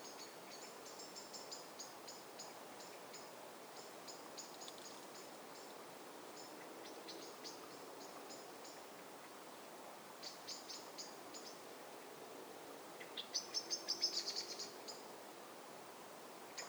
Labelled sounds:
Common Blackbird (Turdus merula)